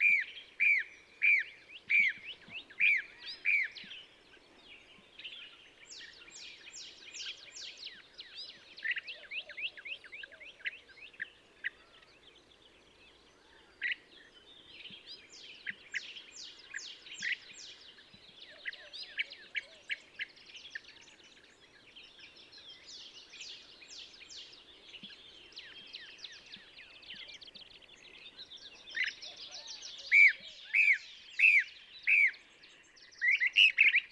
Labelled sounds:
Brown-crested Flycatcher (Myiarchus tyrannulus)
- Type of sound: call